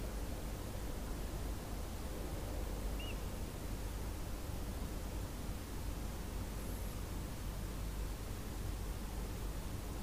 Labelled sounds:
Eurasian Oystercatcher (Haematopus ostralegus)
- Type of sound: nocturnal flight call
- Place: Roosendaal, Roosendaal, Noord-Brabant, Netherlands
- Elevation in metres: 10
- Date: 2020-04-18 23:08